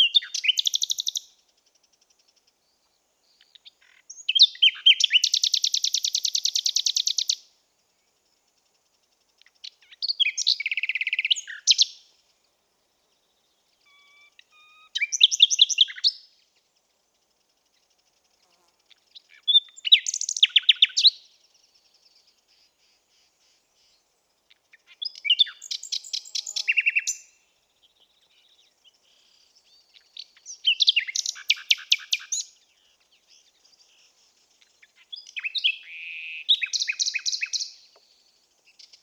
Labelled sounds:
Common Nightingale (Luscinia megarhynchos)
- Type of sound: song